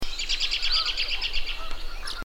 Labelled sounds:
American Robin (Turdus migratorius)
- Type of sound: call
- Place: 3 km south of Fishing Lake, SK, Canada
- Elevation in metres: 3
- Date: 2013-05-18 07:49